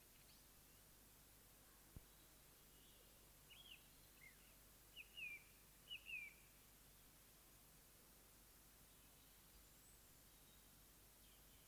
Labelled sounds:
Song Thrush (Turdus philomelos)
- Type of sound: song